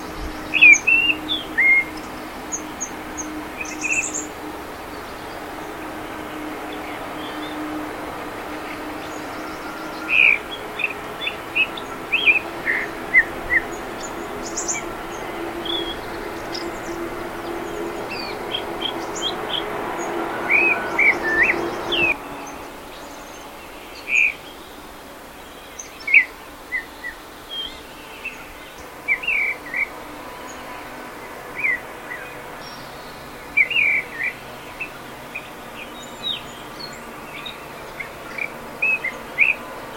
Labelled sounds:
Chinese Thrush (Turdus mupinensis)
- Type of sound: song
- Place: Erlangshan, Sichuan, China
- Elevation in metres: 2600
- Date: 2015-06-08 10:00